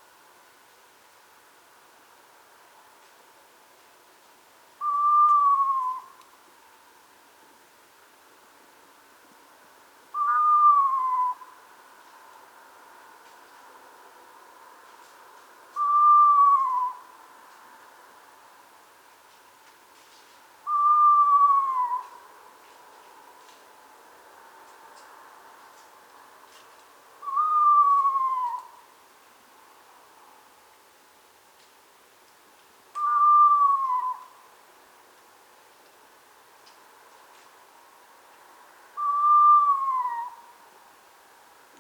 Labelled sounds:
Eastern Screech Owl (Megascops asio)
- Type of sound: call